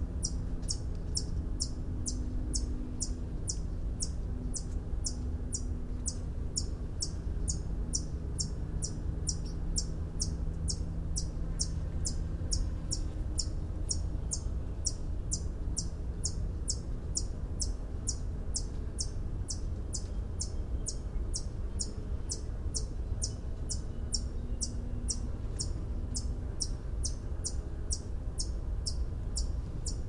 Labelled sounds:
White-eared Hummingbird (Basilinna leucotis)
- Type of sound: song